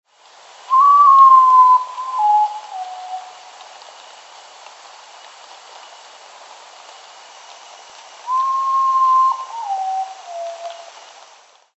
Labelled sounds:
Common Potoo (Nyctibius griseus)
- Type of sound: song
- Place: PN Iguazu-Arroyo Nandu, Misiones, Argentina
- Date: 1989-02-14